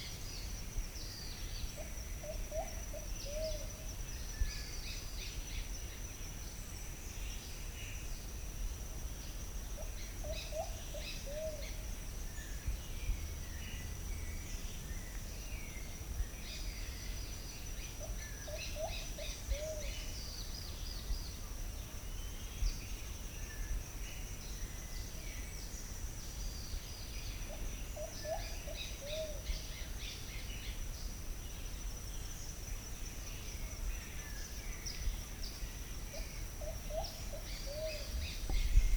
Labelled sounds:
Plumbeous Pigeon (Patagioenas plumbea)
- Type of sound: song
- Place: Ilhabela, São Paulo, Brazil
- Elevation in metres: 190
- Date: 2013-11-21 07:30